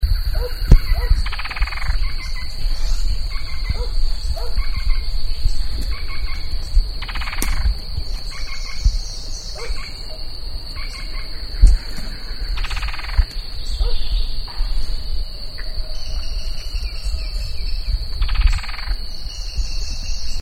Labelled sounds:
White-crowned Tapaculo (Scytalopus atratus)
- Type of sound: song
- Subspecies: confusus
- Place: Laguna de Pedro Palo, Cundinamarca, Colombia
- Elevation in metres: 2000
- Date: 2009-08-16 08:00